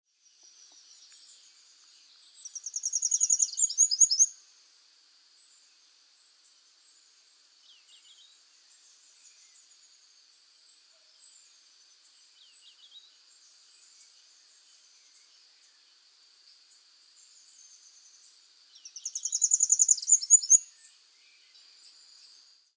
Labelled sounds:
Tropical Parula (Setophaga pitiayumi)
- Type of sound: song
- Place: Mindo, Pichincha, Ecuador
- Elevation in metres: 1200
- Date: 2013-12-05 07:03